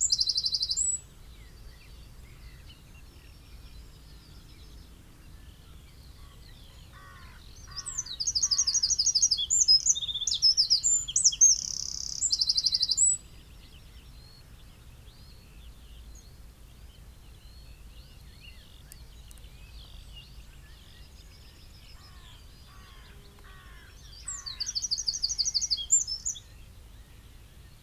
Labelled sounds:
Eurasian Wren (Troglodytes troglodytes)
- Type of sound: song